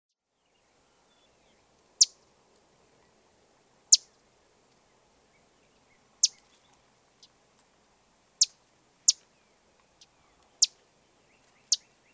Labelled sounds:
Sedge Wren (Cistothorus stellaris)
- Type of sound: call
- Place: River Lakes Conservation Area near Viera, Brevard Co, Florida, United States
- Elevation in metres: 0
- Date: 2018-03-15 08:49